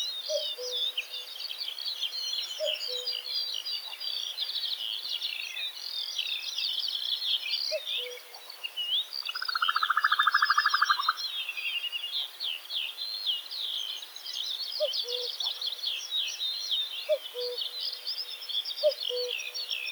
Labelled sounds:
Common Cuckoo (Cuculus canorus)